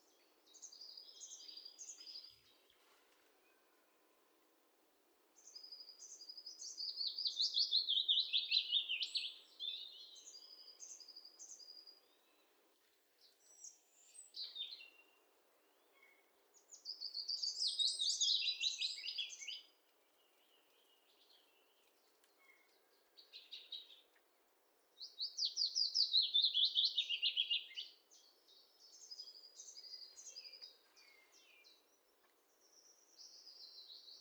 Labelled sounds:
Willow Warbler (Phylloscopus trochilus)
- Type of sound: song